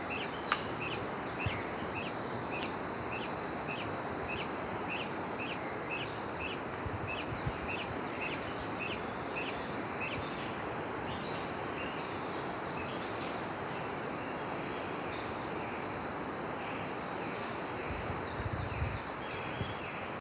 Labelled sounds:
White-whiskered Hermit (Phaethornis yaruqui)